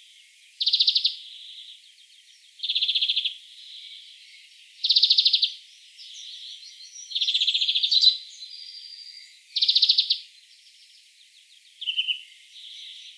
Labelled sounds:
European Greenfinch (Chloris chloris)
- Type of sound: song